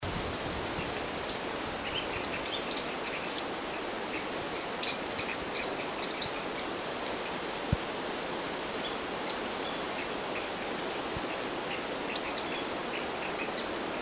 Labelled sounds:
Scale-crested Pygmy Tyrant (Lophotriccus pileatus)
- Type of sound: call
- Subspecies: luteiventris
- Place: Cerro Azul, Birder's View Lodge, Panama
- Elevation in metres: 1000
- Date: 2009-01-19
- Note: At least two birds seen moving through understory